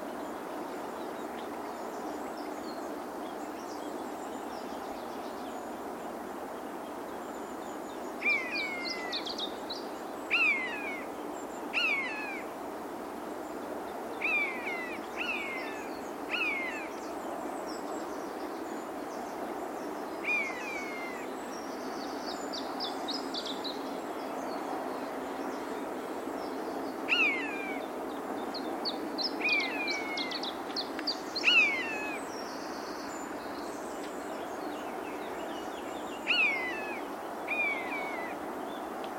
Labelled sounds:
Common Buzzard (Buteo buteo)
- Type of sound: call